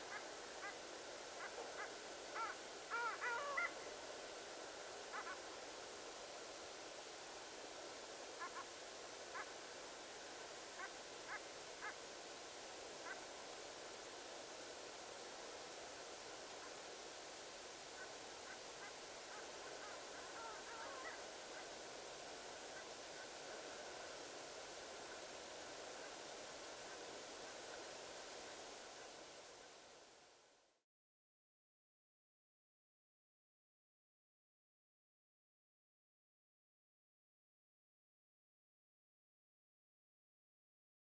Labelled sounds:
Long-tailed Duck (Clangula hyemalis)
- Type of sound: nocturnal flight call